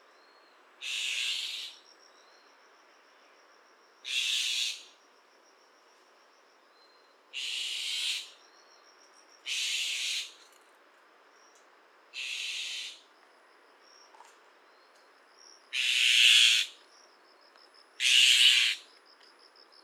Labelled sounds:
Azure-winged Magpie (Cyanopica cyanus)
- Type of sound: call